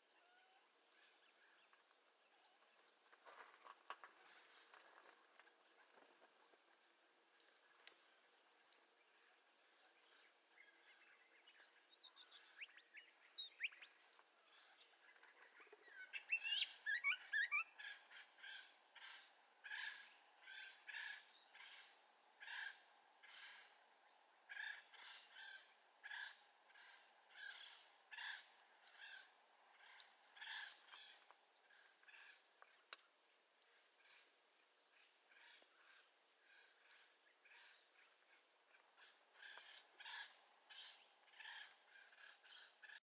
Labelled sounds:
Curve-billed Thrasher (Toxostoma curvirostre)